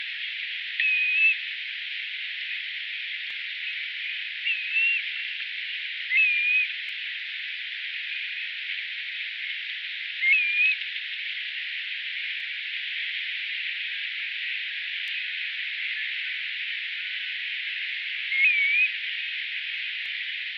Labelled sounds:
Grey Plover (Pluvialis squatarola)
- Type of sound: flight call
- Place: Hendaye, Pyrénées-Atlantiques, Aquitaine, France
- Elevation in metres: 10
- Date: 2013-12-03 11:00